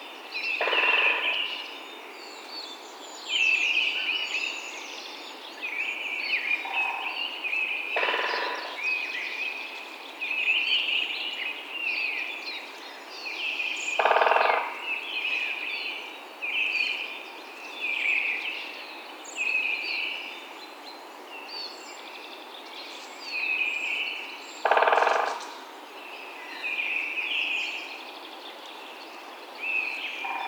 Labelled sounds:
Great Spotted Woodpecker (Dendrocopos major)
- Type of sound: drumming
- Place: Gemeinde Schlins (near Schlins), Feldkirch, Vorarlberg, Austria
- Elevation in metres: 600
- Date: 2021-02-21 08:10